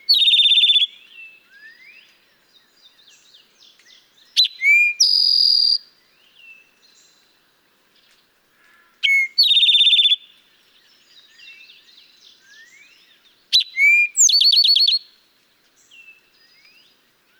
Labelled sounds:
Eastern Towhee (Pipilo erythrophthalmus)
- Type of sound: dawn song